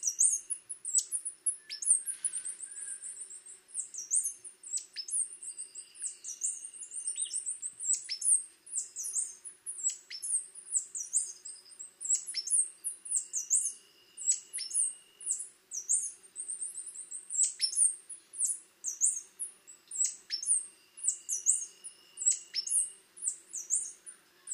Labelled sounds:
Perija Brushfinch (Arremon perijanus)
- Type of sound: song